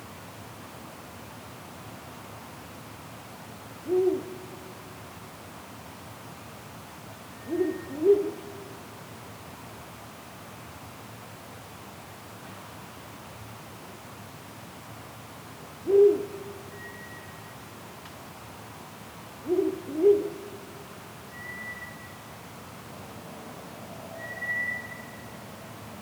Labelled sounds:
Ural Owl (Strix uralensis)
- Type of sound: male song(compound hooting), male”huhuhuhu”
- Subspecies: japonica
- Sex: male
- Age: adult
- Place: Suburbs of Sapporo, Hokkaido, Japan
- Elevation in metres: 20
- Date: 2022-04-20 00:38
- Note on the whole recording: Recorded next to the same nest as XC767533. At this time, the female was probably incubating in the nest, counting backwards from the nestlings' departure. HPF. Time intervals between songs(calls) were shortened